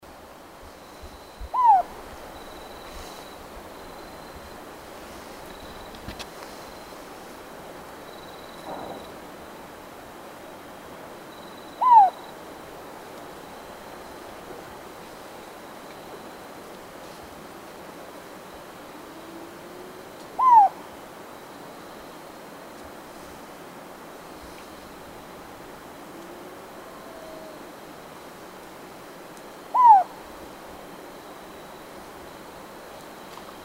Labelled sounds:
Collared Scops Owl (Otus lettia)
- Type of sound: call
- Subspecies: lettia
- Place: Tashigang, Trashigang, Bhutan
- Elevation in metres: 800
- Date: 2012-11-19 20:00
- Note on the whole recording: A close unseen bird that was first heard down the valley. It came in close and began to call about ten minutes after I used some playback. We had actually walked off when it began to call